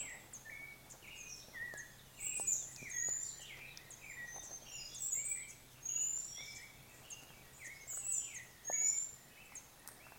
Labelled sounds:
Wrenthrush (Zeledonia coronata)
- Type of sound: masl approx song